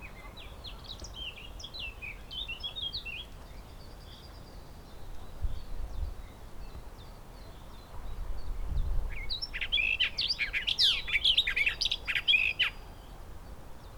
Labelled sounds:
Barred Warbler (Curruca nisoria)
- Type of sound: song